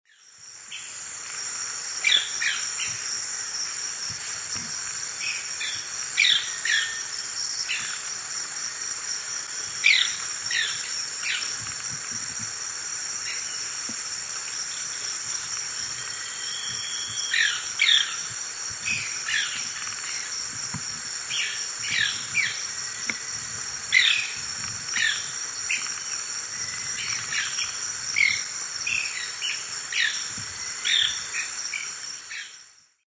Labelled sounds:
White-bearded Manakin (Manacus manacus)
- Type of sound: call
- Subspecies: interior
- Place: Napo: Campococha area, Ecuador
- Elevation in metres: 500
- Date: 1995-09-28 09:15